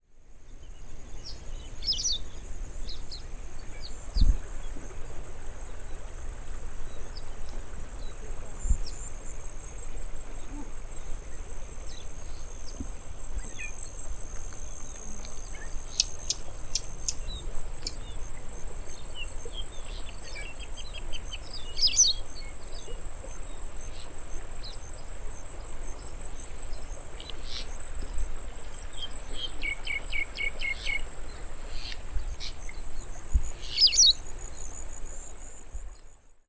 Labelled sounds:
White Wagtail (Motacilla alba)
- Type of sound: call, flight call
- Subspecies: leucopsis
- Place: Tambon Tha Ton, Amphoe Mae Ai, Chang Wat Chiang Mai, Thailand
- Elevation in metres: 460
- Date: 2023-11-08 17:00